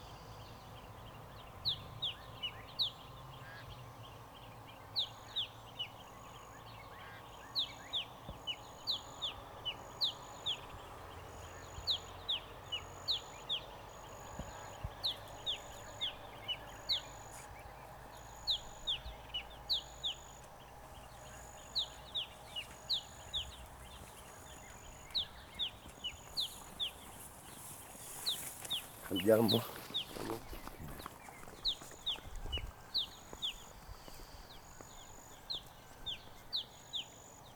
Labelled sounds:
Scarlet-chested Sunbird (Chalcomitra senegalensis)
- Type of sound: song